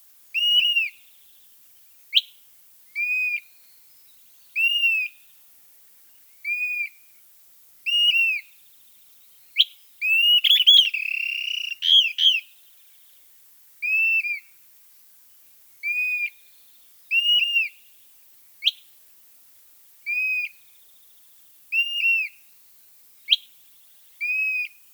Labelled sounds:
Dusky-capped Flycatcher (Myiarchus tuberculifer)
- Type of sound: dawn song